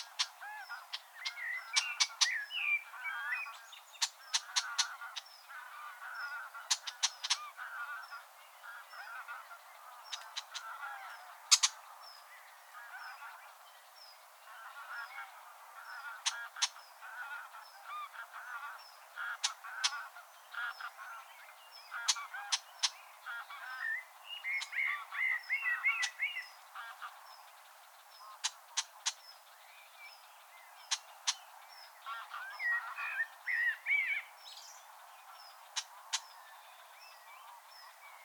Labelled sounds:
Red-backed Shrike (Lanius collurio)
- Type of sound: alarm call
- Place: Nienburg/Weser (near Rehburg-Loccum), Detmold, Niedersachsen, Germany
- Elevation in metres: 40
- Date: 2019-07-08 19:36